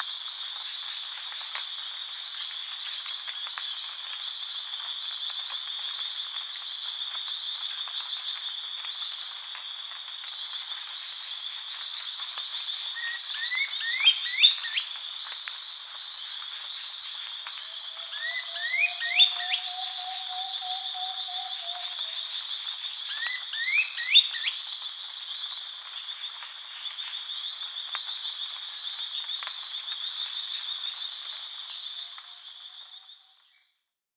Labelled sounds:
Grey-throated Leaftosser (Sclerurus albigularis)
- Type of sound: song